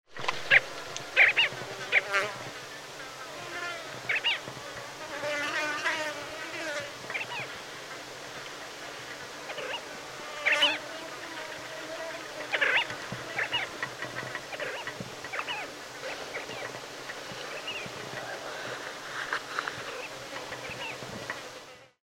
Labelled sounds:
Namaqua Sandgrouse (Pterocles namaqua)
- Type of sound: call
- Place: Spreethoogte Pass area, Namibia
- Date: 2016-11-07 10:00